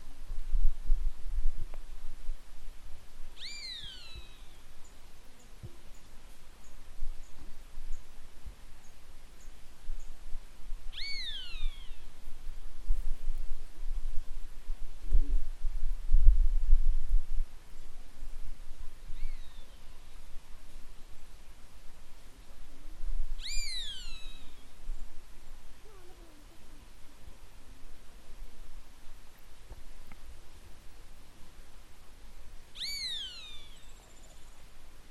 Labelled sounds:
Roadside Hawk (Rupornis magnirostris)
- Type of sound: call